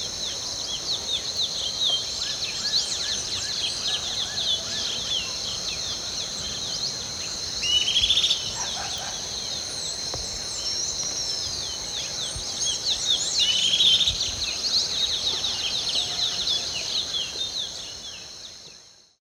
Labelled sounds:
Olive-chested Flycatcher (Myiophobus cryptoxanthus)
- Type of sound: call